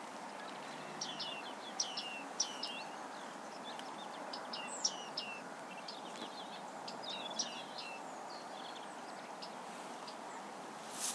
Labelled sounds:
Bearded Reedling (Panurus biarmicus)
- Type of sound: call
- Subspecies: biarmicus
- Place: Marton Mere, Fylde, Lancashire, England, United Kingdom
- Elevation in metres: 10
- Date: 2016-10-24 18:04